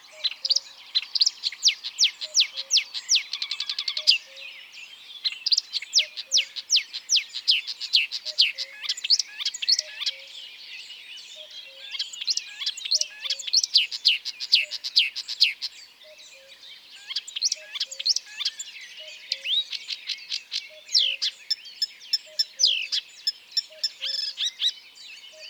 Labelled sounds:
Marsh Warbler (Acrocephalus palustris)